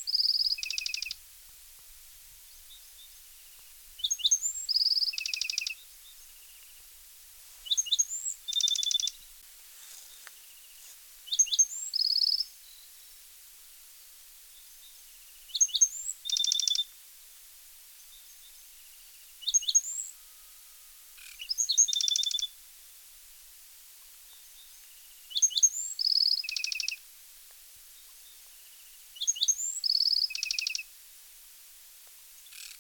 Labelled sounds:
Black-throated Sparrow (Amphispiza bilineata)
- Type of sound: song